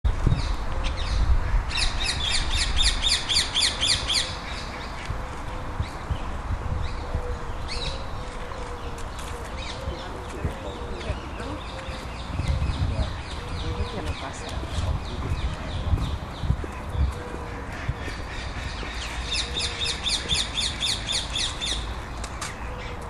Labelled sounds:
Rose-ringed Parakeet (Psittacula krameri)
- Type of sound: call
- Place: parque de maría luisa, sevilla, andalucía, Spain
- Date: 2015-01-08
- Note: In this park leave a great feral population of this specie. An urban park with great hornamental trees and monuments. En este parque vive una gran población asilvestrada de esta especie. Un parque urbano con enormes árboles hornamentales y monumentos